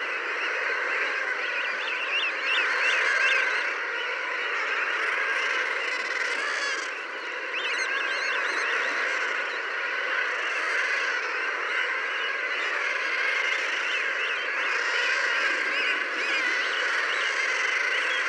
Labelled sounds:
Common Murre (Uria aalge)
- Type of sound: call